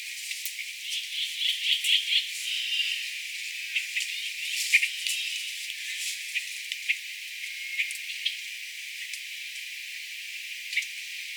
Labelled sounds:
Grey-olive Greenbul (Phyllastrephus cerviniventris)
- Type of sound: call, song
- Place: KimbozaForestReserve_ArtificalPoint_visit_covered_entire_forest_(222-403m)_Tanzania, Tanzania
- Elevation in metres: 340
- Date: 2021-08-07 11:08